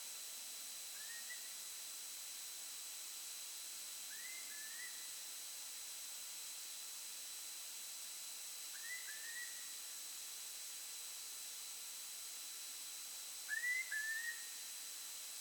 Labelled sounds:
Eurasian Curlew (Numenius arquata)
- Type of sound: nocturnal flight call
- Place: Hov, Uppsala, Uppsala län, Sweden
- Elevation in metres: 30
- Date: 2022-04-27 23:52